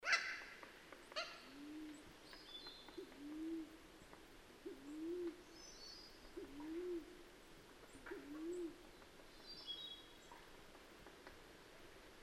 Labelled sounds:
Band-tailed Pigeon (Patagioenas fasciata)
- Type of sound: song
- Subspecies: fasciata
- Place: Cerro Cinco Millas, near Madera, Chihuahua, Mexico
- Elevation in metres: 2600
- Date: 2013-08-10 13:11